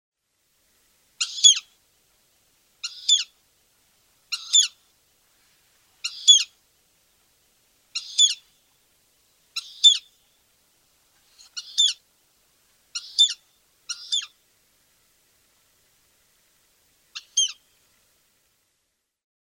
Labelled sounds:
Chilean Flicker (Colaptes pitius)
- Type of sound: call
- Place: Parque Nacional Lanin (Puerto Canoas), Neuquen, Argentina
- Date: 2002-01-19